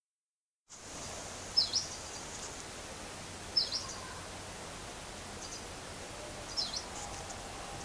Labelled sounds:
Hume's Leaf Warbler (Phylloscopus humei)
- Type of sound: call
- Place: Sha'ar HaNegev (near Nir Moshe), Southern District, Israel
- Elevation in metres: 120
- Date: 2013-02-09 16:00
- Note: Bird calling from tree. Recorded using Samsung Galaxy SII phone, slightly amplified